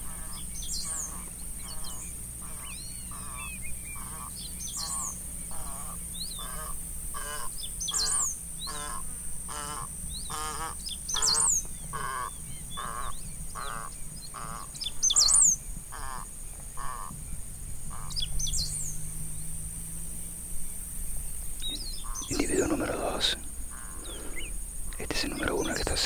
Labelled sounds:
Ibera Seedeater (Sporophila digiacomoi)